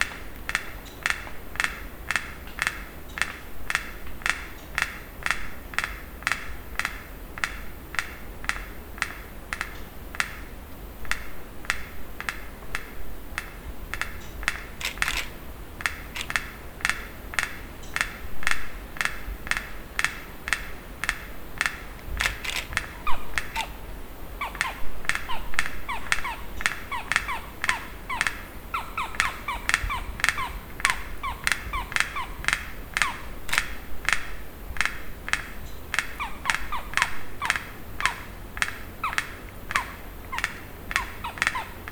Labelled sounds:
Horned Guan (Oreophasis derbianus)
- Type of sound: alarm call